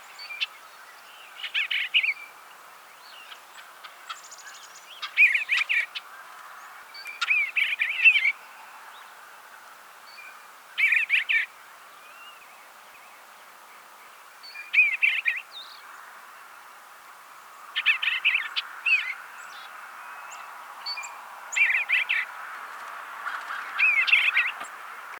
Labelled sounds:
Eastern Bluebird (Sialia sialis)
- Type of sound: song